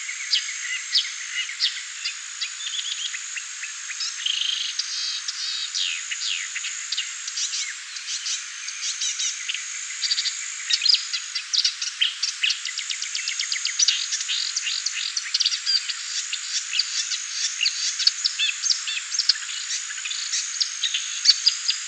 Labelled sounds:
Marsh Warbler (Acrocephalus palustris)